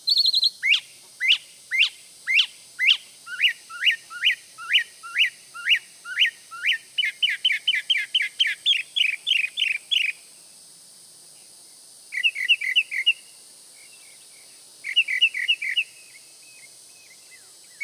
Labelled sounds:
Northern Mockingbird (Mimus polyglottos)
- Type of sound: song